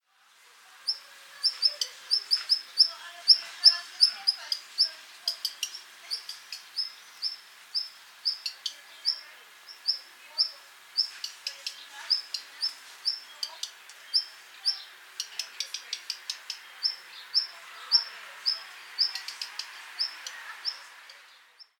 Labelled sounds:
Black Redstart (Phoenicurus ochruros)
- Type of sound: alarm call, call
- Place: Tychy Hetmańska (near Tychy), Tychy, śląskie, Poland
- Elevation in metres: 260
- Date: 2019-05-26 18:03
- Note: Urban area, in the garden, high pass filter 2000 Hz, 12 dB, ZOOM H1